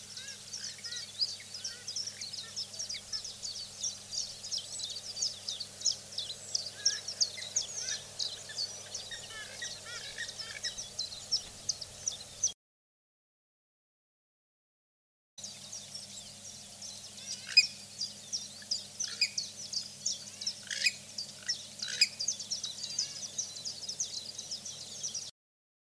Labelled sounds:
Western Swamphen (Porphyrio porphyrio)
- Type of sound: call